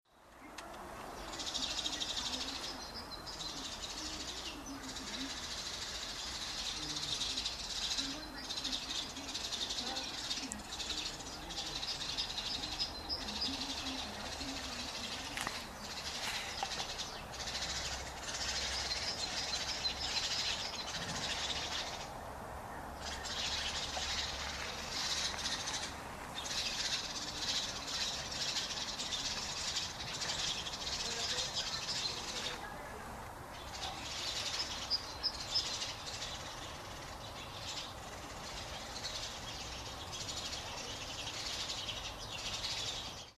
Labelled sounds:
House Sparrow (Passer domesticus)
- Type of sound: call
- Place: Colina do Sagrado Coração de Jesus, São Vicente (near Braga), Braga, Braga, Portugal
- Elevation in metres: 240
- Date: 2020-01-12 16:26